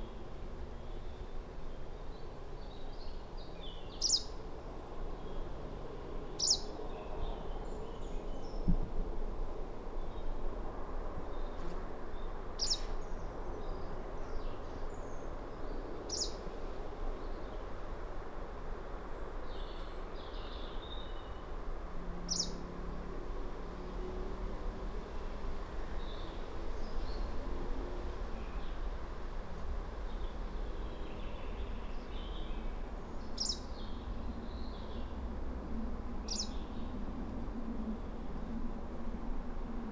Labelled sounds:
Greenish Warbler (Phylloscopus trochiloides)
- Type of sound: call